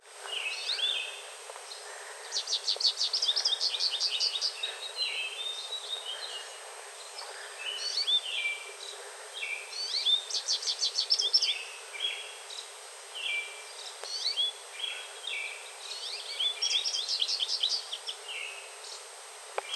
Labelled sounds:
American Goldfinch (Spinus tristis)
- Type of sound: song
- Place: Cumming, Forsyth County, Georgia, United States
- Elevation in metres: 360
- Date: 2011-04-23 08:00